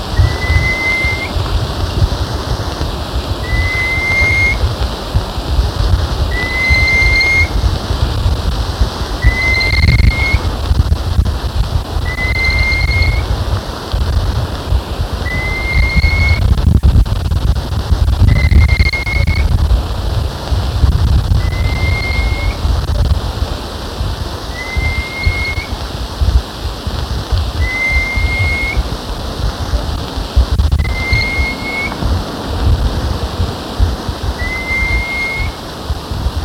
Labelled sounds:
Bicolored Antpitta (Grallaria rufocinerea)